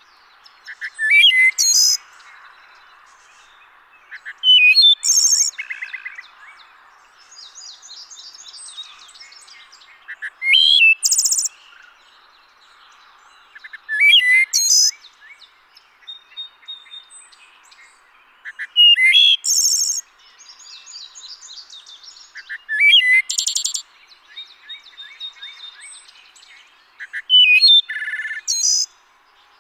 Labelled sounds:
Wood Thrush (Hylocichla mustelina)
- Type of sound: song